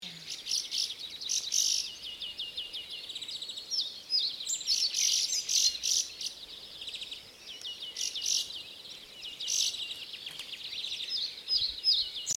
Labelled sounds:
European Greenfinch (Chloris chloris)
- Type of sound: alarm call
- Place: Järveküla, Tarvastu Parish, Viljandi County, Estonia
- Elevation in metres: 50
- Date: 2014-05-12 06:30
- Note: Rattling calls from territorial dispute, also song on the background